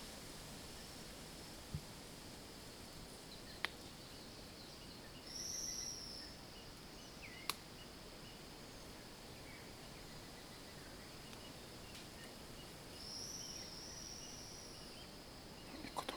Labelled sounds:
Melanesian Thicketbird (Cincloramphus whitneyi)
- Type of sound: song